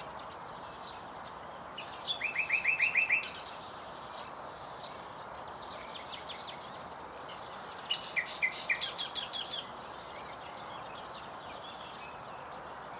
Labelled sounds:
Common Nightingale (Luscinia megarhynchos)
- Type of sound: song